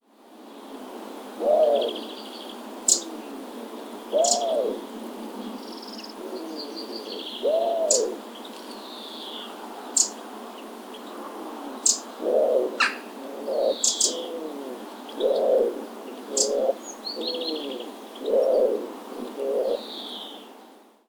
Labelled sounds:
Common Wood Pigeon (Columba palumbus)
- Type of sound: song
- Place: Heide-Ruesdorf, Dithmarschen, Schleswig-Holstein, Germany
- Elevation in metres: 10
- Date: 2014-02-14 07:33